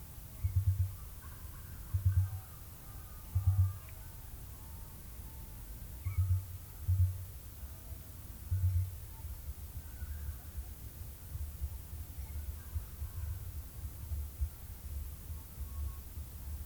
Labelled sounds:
Emu (Dromaius novaehollandiae)
- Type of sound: drumming